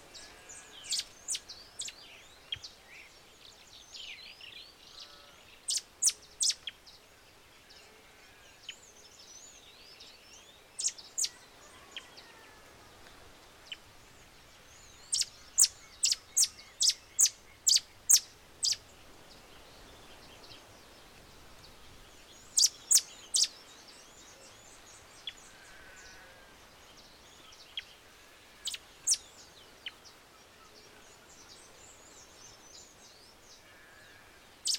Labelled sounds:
Blue-and-yellow Tanager (Rauenia bonariensis)
- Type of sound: song